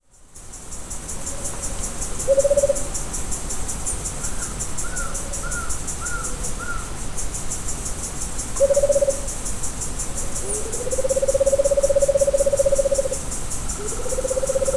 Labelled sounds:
Rufous-capped Motmot (Baryphthengus ruficapillus)
- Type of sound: call, song
- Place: PP. Teyú Cuaré, Argentina
- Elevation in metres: 220
- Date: 2017-03-18 15:00